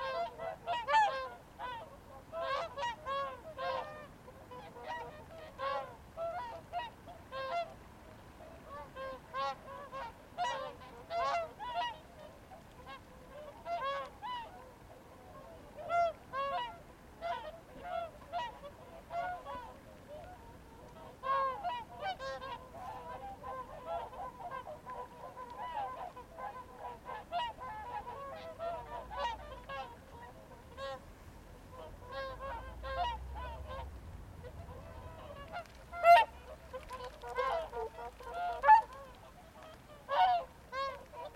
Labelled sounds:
Whooper Swan (Cygnus cygnus)